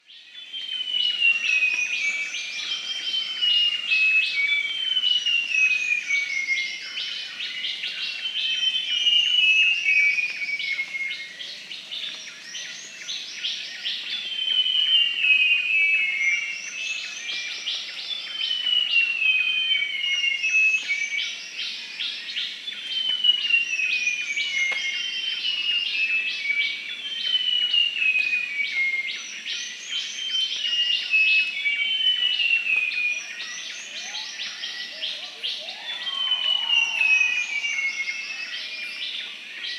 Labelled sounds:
Moustached Babbler (Malacopteron magnirostre)
- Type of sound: song
- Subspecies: magnirostre
- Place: Ulu Muda, Kedah (nr Earth Lodge), Malaysia
- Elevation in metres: 120
- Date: 2018-03-22 07:30